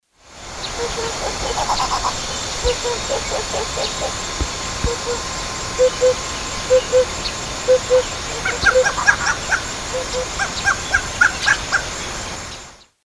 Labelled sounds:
Oriental Cuckoo (Cuculus optatus)
- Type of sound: call, song
- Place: Fongde Village, Shanshang Township, Tainan County, Taiwan
- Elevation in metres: 50
- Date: 2009-06-08 08:00
- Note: Quarrel between 4 birds (2 pairs?) (species usually considered Cuculus saturatus in most taxonomic lists, but should be C. optatus if identified by song)